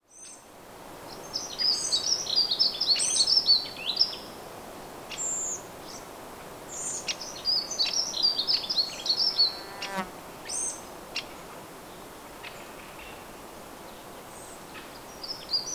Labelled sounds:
Dunnock (Prunella modularis)
- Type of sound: song
- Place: Jylhämä, Vaala, Kainuu, Finland
- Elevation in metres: 110
- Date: 2021-07-15 09:30